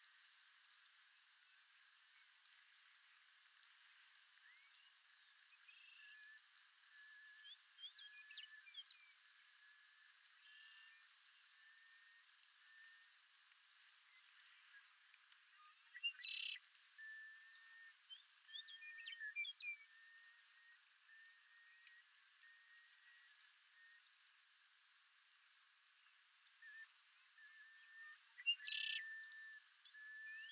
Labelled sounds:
Red-winged Blackbird (Agelaius phoeniceus)